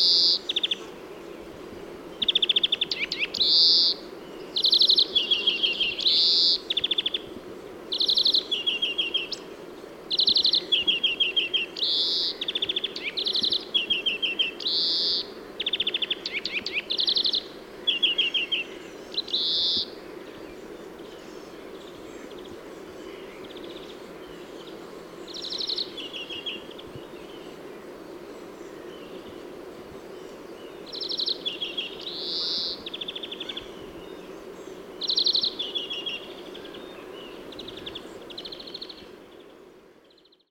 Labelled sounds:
European Greenfinch (Chloris chloris)
- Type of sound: song